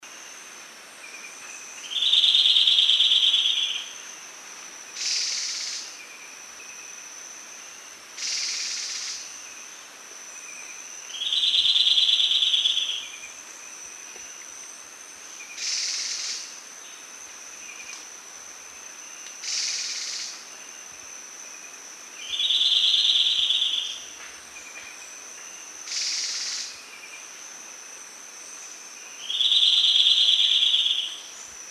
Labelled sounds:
Scalloped Antbird (Myrmoderus ruficauda)
- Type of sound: alarm call, song
- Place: Estação Ecológica de Murici, Murici, Alagoas, Brazil
- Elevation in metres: 590
- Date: 2007-04-19 13:45
- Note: DCB 577-7